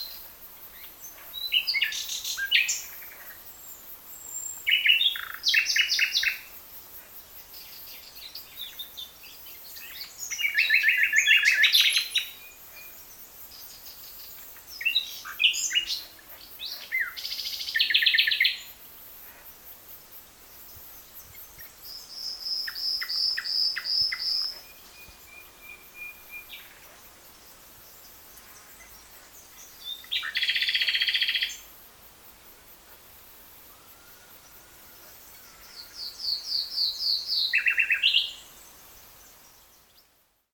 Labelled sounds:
Common Nightingale (Luscinia megarhynchos)
- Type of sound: song